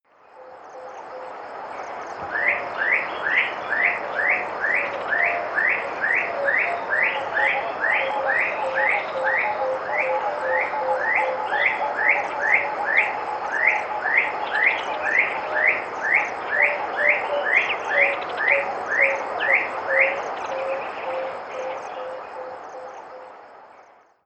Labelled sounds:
Stone Partridge (Ptilopachus petrosus)
- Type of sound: song
- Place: Kombo South, West Coast Region, Gambia
- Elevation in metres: 10
- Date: 2018-10-19 09:50